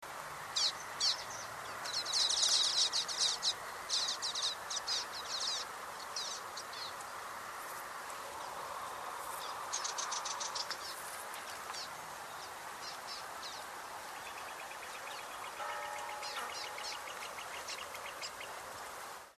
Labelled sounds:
Common Waxbill (Estrilda astrild)
- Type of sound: call, flight call
- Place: Sítio de Cabanas, São Vicente, Braga, Braga, Portugal
- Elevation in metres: 150
- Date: 2019-10-11 12:30